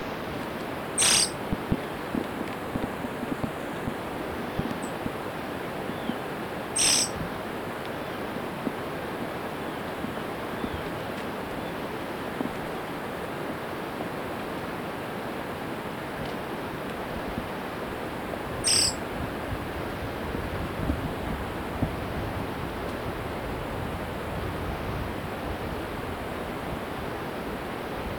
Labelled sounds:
Island Thrush (Turdus poliocephalus)
- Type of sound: call
- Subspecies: biesenbachi
- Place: Gunung Gede National Park, Java, Indonesia
- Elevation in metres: 2430
- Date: 1996-04-10
- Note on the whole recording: Some noise removed